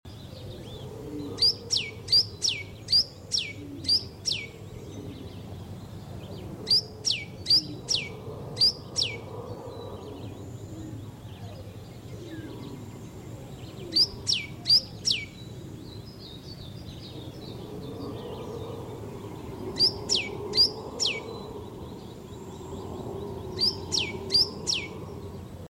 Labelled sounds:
Orinoco Saltator (Saltator orenocensis)
- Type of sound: song
- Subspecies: orenocensis
- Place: Embalse de Camatagua, Aragua, Venezuela
- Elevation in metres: 280
- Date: 1985-06-01